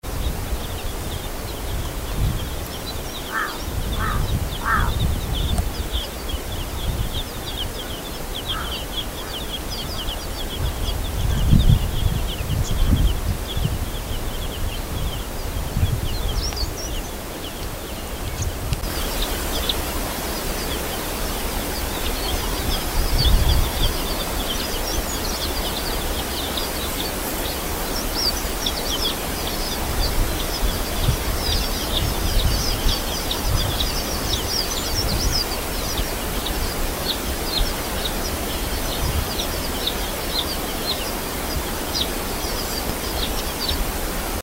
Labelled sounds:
Altai Accentor (Prunella himalayana)
- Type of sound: call, flight call
- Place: Cheer Pheasant overlook, Pangot, Uttarakhand, India
- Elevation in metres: 2400
- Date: 2011-03-02
- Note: A group of about 30 birds in flight